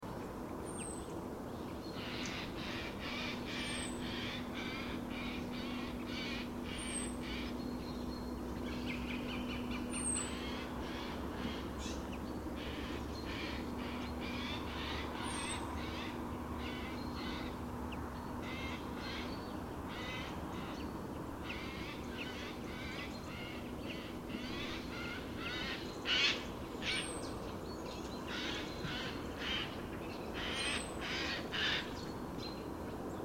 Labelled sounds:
Eurasian Jay (Garrulus glandarius)
- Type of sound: call
- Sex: male
- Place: Le Montellier, Ain, Auvergne-Rhône-Alpes, France
- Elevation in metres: 280
- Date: 2019-11-09 08:30